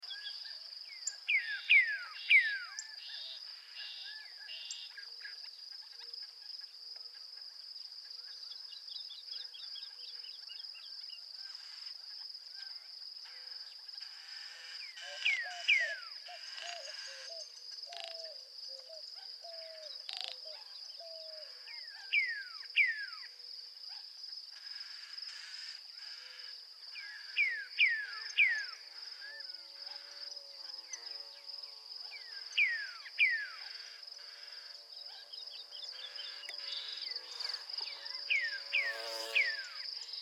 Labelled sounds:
Pyrrhuloxia (Cardinalis sinuatus)
- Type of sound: song
- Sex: male
- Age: adult
- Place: Happy Camp Canyon, Dos Cabezas Mtns., Cochise County, Arizona, United States
- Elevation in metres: 1200
- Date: 2020-07-27 05:51
- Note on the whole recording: male singing from 5-7 m up on high, exposed perches; subspecies marginal, near unknown border of sinuatus and fulvescens